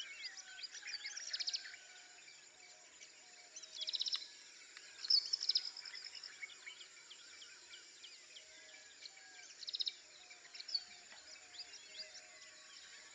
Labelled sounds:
Grey-breasted Prinia (Prinia hodgsonii)
- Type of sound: song